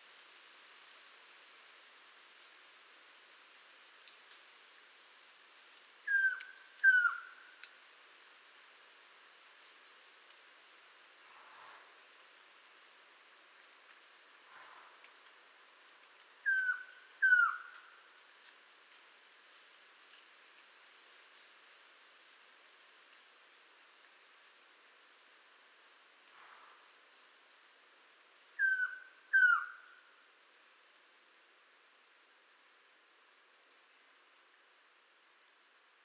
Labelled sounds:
Collared Trogon (Trogon collaris)
- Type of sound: song